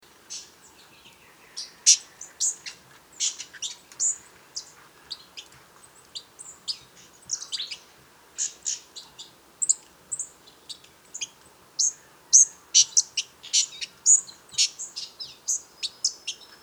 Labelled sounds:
Tasmanian Thornbill (Acanthiza ewingii)
- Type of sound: call
- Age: adult
- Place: Bakers Beach, Tasmania, Australia
- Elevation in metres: 10
- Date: 2020-06-29 10:00
- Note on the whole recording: There might be a couple of Brown Thornbills in here. Recording of a small flock of thornbills (4-5 birds) foraging low amongst the tea-trees. I saw one of the birds through my bins - distinctly a Tassie Thornbill but I saw another 2 a little after the recording in the same loose flock (I think) which were clearly Brown Thornbills